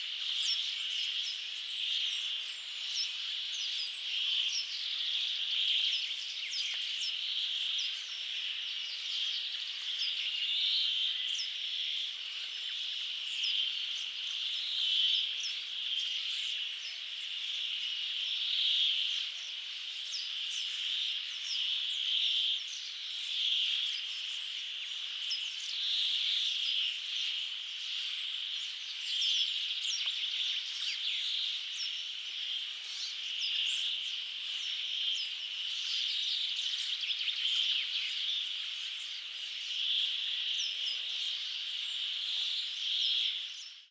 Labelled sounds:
Brambling (Fringilla montifringilla)
- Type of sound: call